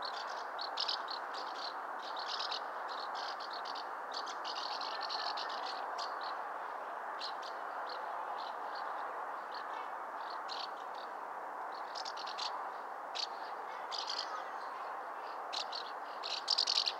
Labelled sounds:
Common House Martin (Delichon urbicum)
- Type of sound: flight call